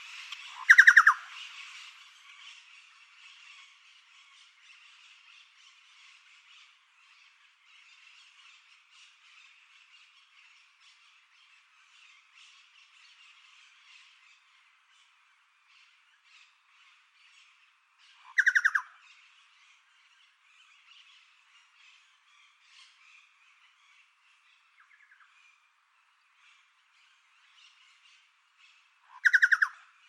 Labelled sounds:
Chucao Tapaculo (Scelorchilus rubecula)
- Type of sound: song
- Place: Chonchi, Chiloe, X Región, Chile
- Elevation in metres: 10
- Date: 2015-04-22 10:00